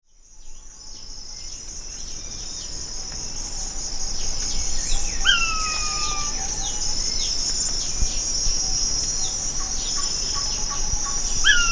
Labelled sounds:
Blue-headed Pitta (Hydrornis baudii)
- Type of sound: song
- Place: SAFE project, Sabah, Borneo, Malaysia
- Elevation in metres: 400